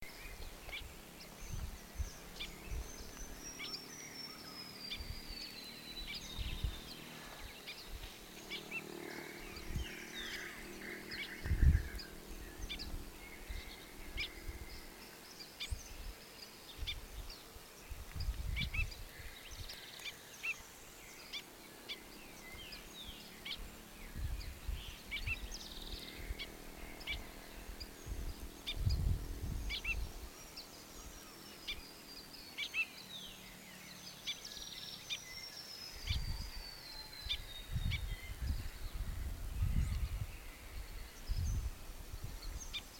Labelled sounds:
Blue-naped Chlorophonia (Chlorophonia cyanea)
- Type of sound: alarm call
- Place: Arroio do Meio, Arroio do Meio, Rio Grande do Sul, Brazil
- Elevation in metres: 440
- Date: 2014-09-20 07:00